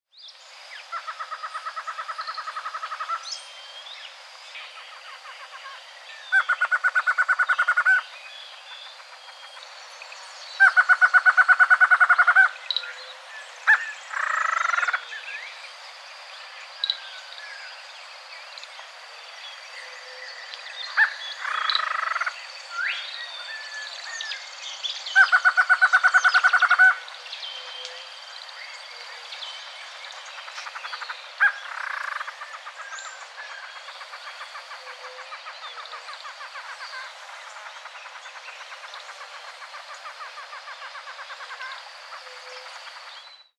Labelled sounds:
Collared Antshrike (Thamnophilus bernardi)
- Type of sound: song
- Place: Macara - Sozoranga, Loja, Ecuador
- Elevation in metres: 600
- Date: 1993-12-22
- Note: ID certainty 100%. (Archiv. tape 23 side B track 16 seq. A)